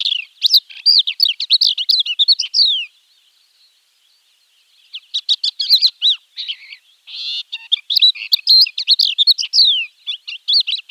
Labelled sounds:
Thekla's Lark (Galerida theklae)